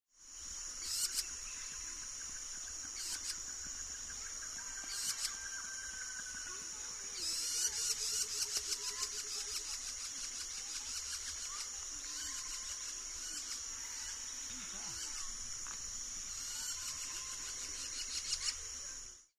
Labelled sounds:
Mackinnon's Shrike (Lanius mackinnoni)